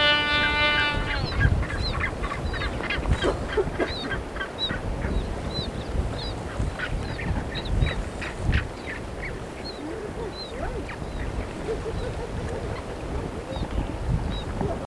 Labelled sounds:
Black-browed Albatross (Thalassarche melanophris)
- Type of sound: call